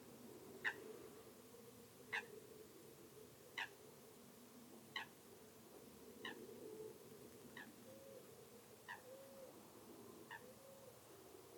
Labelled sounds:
Eurasian Coot (Fulica atra)
- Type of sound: nocturnal flight call
- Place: Upper Rathduff, Cork, County Cork, Ireland
- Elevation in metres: 160
- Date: 2022-04-30 02:30